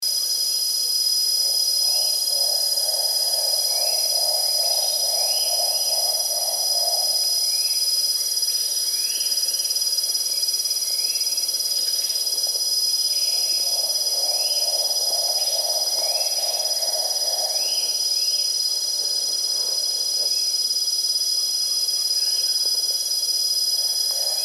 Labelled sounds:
Knysna Turaco (Tauraco corythaix)
- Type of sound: call
- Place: Kurisa Moya, Tzaneen, Limpopo, South Africa
- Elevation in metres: 1500
- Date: 2019-01-15 08:30
- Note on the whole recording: Cicadas calling loudly